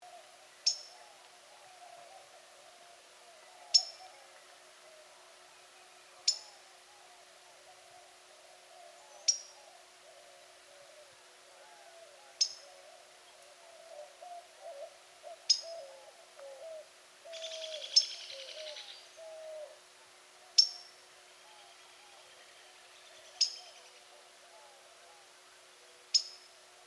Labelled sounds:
Blue Grosbeak (Passerina caerulea)
- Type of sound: call
- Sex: female
- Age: adult
- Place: Cibola Valley Conservation Area, La Paz County, Arizona, United States
- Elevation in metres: 80
- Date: 2020-05-25 05:30
- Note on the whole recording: About 15m away in cottonwood plantation with mixed shrub understory